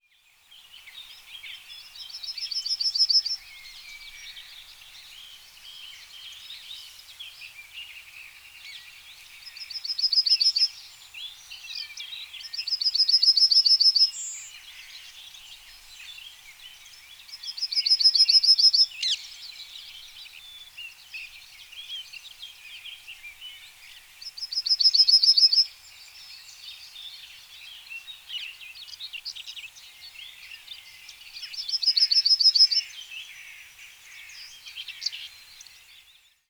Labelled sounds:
Yellowhammer (Emberiza citrinella)
- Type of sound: song
- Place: Welwyn Hatfield (near Hatfield), Hertfordshire, England, United Kingdom
- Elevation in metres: 80
- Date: 2023-06-11 07:05